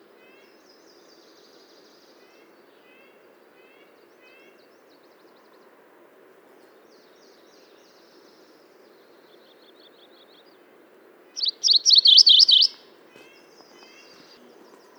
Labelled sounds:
MacGillivray's Warbler (Geothlypis tolmiei)
- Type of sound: song